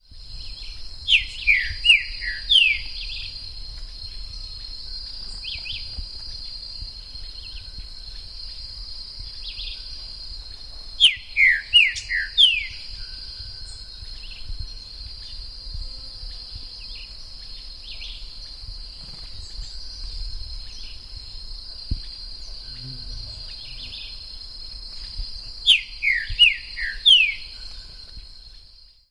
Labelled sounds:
Green-winged Saltator (Saltator similis)
- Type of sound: song
- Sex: male
- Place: Intervales State Park, Guapiara, São Paulo State, Brazil
- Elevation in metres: 800
- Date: 1999-12-20 09:00
- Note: bird singing in the forest